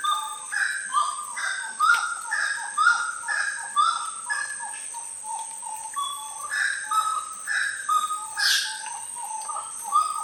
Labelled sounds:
Grey-cowled Wood Rail (Aramides cajaneus)